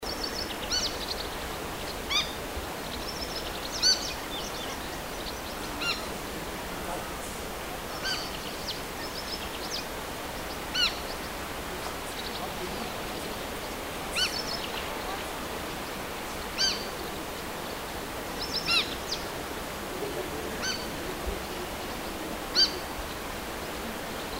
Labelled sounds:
River Lapwing (Vanellus duvaucelii)
- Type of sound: call
- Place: Dhikala Forest Rest House, Jim Corbett National Park, Uttaranchal, India
- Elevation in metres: 600
- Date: 2011-03-04
- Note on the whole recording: Not sure who is singing in the background I think White-browed Wagtail, lunchtime at the lodge so some human noise in the background